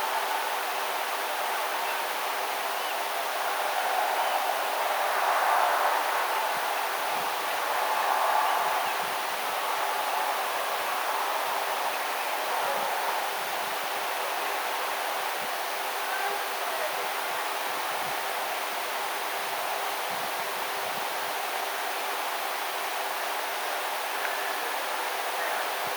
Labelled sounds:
Eurasian Bittern (Botaurus stellaris)
- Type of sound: nocturnal flight call